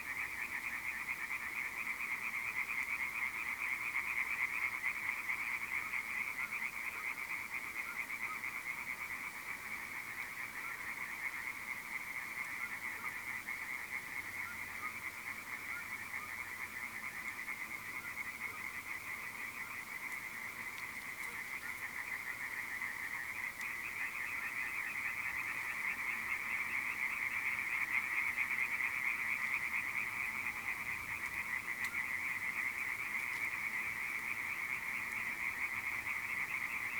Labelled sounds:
Canada Goose (Branta canadensis)
- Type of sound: frogs
- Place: Presly, Cher, Centre-Val de Loire, France
- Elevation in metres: 220
- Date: 2021-05-08 22:00
- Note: Hello, First, I though about Alytes obs., ...but now i hesitate with Branta canadensis... An idea ?